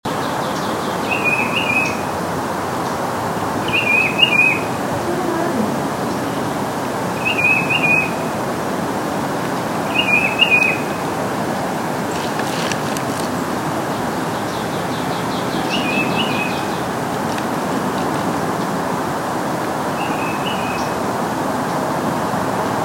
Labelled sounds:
Tufted Titmouse (Baeolophus bicolor)
- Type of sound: call, song
- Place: Tallahassee, Leon County, Florida, United States
- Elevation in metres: 60
- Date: 2019-02-14 14:30